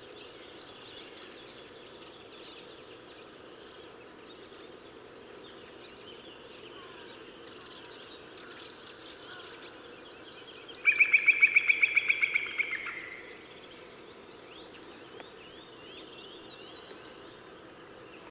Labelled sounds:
Iberian Green Woodpecker (Picus sharpei)
- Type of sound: song